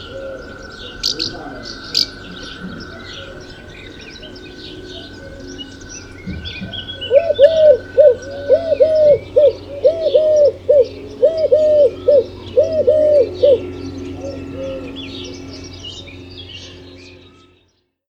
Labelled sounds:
Eurasian Collared Dove (Streptopelia decaocto)
- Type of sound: song